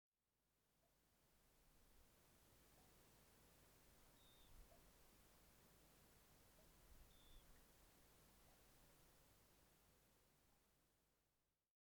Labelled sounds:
Dunlin (Calidris alpina)
- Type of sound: nocturnal flight call
- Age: adult
- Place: Rùm, Highland Council, Scotland, United Kingdom
- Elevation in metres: 10
- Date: 2022-04-16 04:34